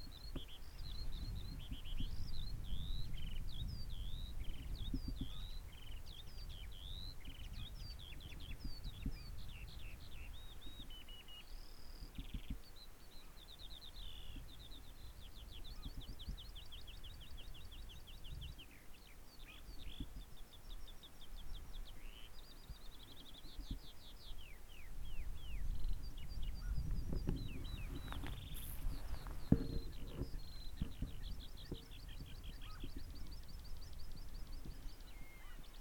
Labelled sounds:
Eurasian Skylark (Alauda arvensis)
- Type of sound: song